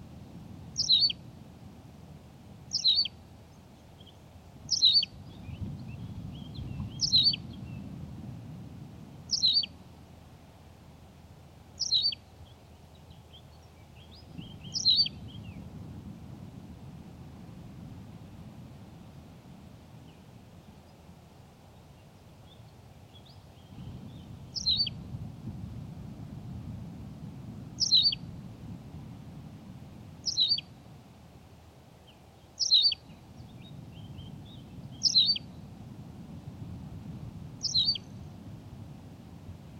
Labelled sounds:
Tawny Pipit (Anthus campestris)
- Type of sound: song